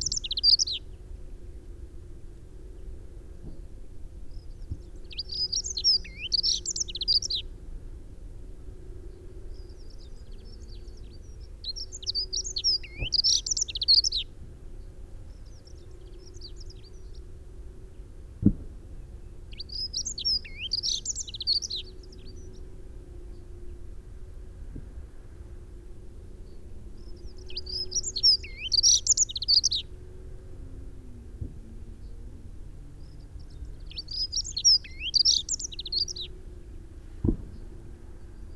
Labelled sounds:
Dunnock (Prunella modularis)
- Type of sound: call